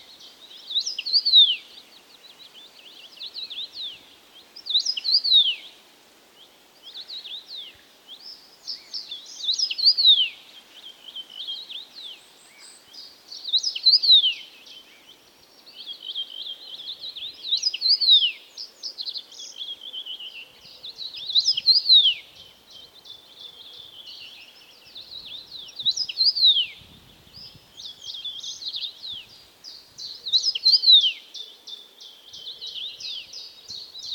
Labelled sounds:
Common Rosefinch (Carpodacus erythrinus)
- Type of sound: song